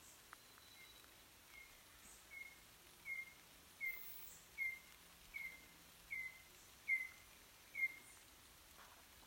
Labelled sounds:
Stripe-breasted Wren (Cantorchilus thoracicus)
- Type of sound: song
- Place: Altos de Campana National Park (near Campana, Panama), Capira District, Panamá, Panama
- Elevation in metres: 800
- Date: 2021-06-26 08:00
- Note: Singing about 25m away